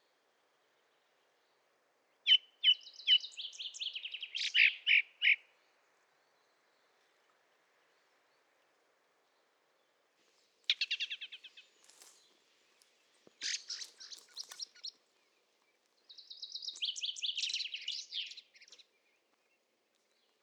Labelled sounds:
Ring Ouzel (Turdus torquatus)
- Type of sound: song